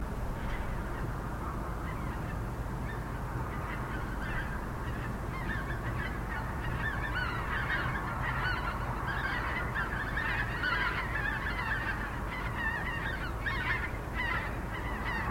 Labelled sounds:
Greater White-fronted Goose (Anser albifrons)
- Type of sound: flight call
- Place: Driel, Overbetuwe, Gelderland, Netherlands
- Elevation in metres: 10
- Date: 2016-12-12 23:00
- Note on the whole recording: automatically recorded at night